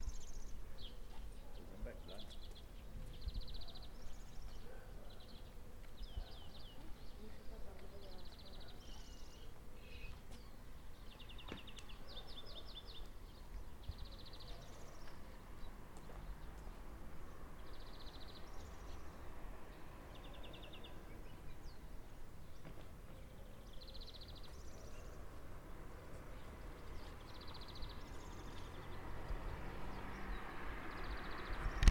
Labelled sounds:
European Greenfinch (Chloris chloris)
- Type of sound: song
- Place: Tarragonès (near Cambrils), Tarragona, Catalunya, Spain
- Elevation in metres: 30
- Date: 2020-05-03 10:00